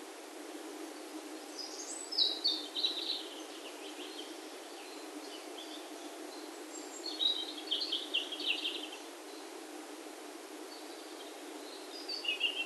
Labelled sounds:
European Robin (Erithacus rubecula)
- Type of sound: song